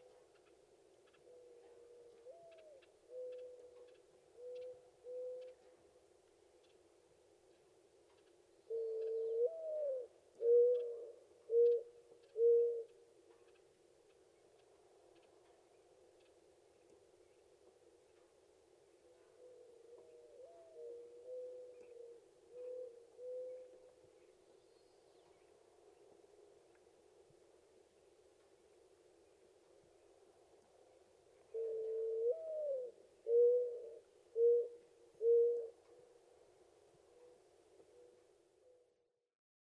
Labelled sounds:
Mourning Dove (Zenaida macroura)
- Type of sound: song